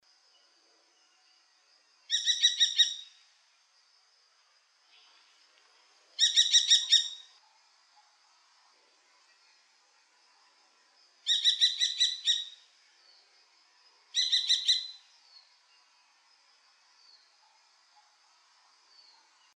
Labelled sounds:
Common Kestrel (Falco tinnunculus)
- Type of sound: alarm call
- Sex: male
- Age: adult
- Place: Tianma Mountain, Shanghai, China
- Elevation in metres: 0
- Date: 2021-10-06 07:51
- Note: BY SONY PCM-A10